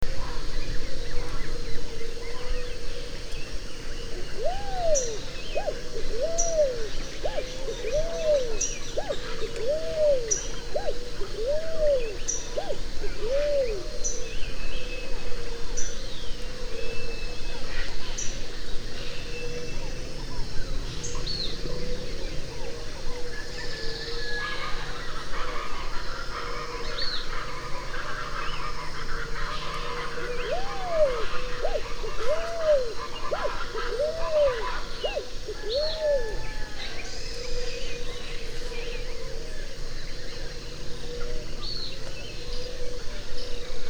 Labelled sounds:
Pale-vented Pigeon (Patagioenas cayennensis)
- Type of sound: song
- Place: Munoz, Apure, Venezuela
- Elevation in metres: 80
- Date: 2009-02-25 08:30